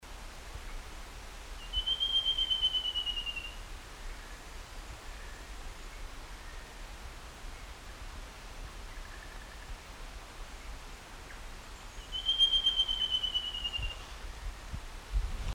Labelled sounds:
Slaty-crowned Antpitta (Grallaricula nana)
- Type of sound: song
- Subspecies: nana
- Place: Finca La Selva (Quebrada San Jose), sobre Toche, Cajamarca, Tolima, Colombia
- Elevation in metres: 2742
- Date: 1998-08-18 17:30